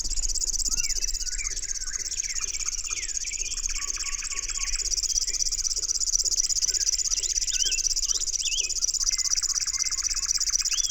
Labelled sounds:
River Warbler (Locustella fluviatilis)
- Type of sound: song
- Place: Gmina Białowieża (near Białowieża), Hajnówka County, Podlaskie Voivodeship, Poland
- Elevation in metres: 150
- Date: 2014-05-12 20:39